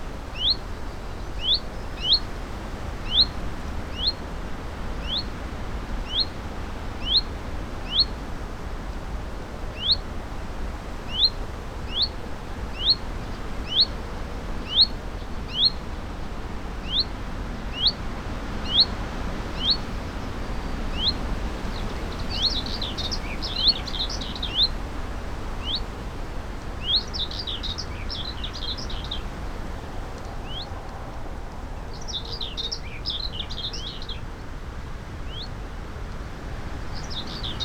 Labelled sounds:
Common Chiffchaff (Phylloscopus collybita)